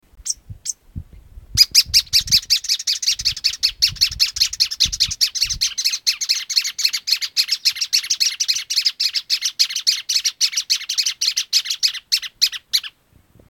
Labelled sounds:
Rufous-fronted Thornbird (Phacellodomus rufifrons)
- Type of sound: song
- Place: Pão de Açúcar, Alagoas, Brazil
- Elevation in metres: 90
- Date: 2013-01-16 10:30